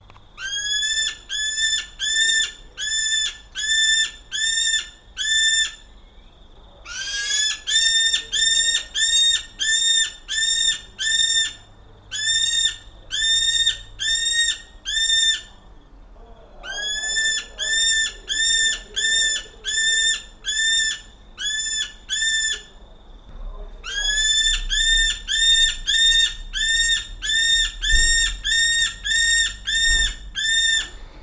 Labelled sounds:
New Zealand Falcon (Falco novaeseelandiae)
- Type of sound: begging call
- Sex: female
- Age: juvenile
- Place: Pōhara, Golden Bay, Tasman District, Tasman, New Zealand
- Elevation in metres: 10
- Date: 2021-04-20 11:00
- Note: Juvenile female falcon whom had only just been left to fend for herself by the locally resident parents. The young falcon sat in a tree in my backyard for several days and complained loudly, clearly upset that the regularly visible parents were no longer providing food for her. After about 3 days she moved off and presumably started to find her own food